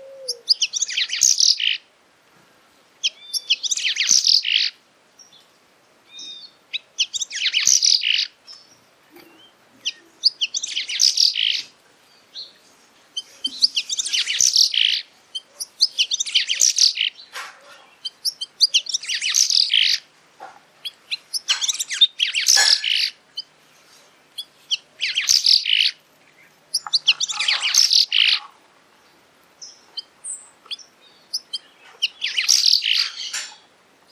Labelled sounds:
Purple-throated Euphonia (Euphonia chlorotica)
- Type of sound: song